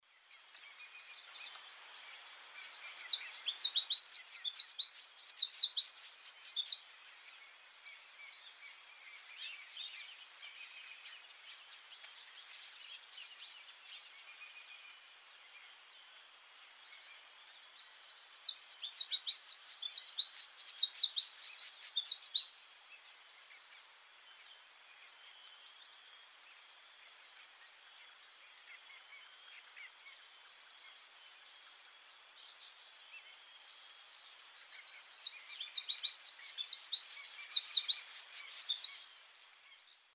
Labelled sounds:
Spectacled Whitestart (Myioborus melanocephalus)
- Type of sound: song
- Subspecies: ruficoronatus
- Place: Napo: upper Cordillera de los Huacamayos, Ecuador
- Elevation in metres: 2250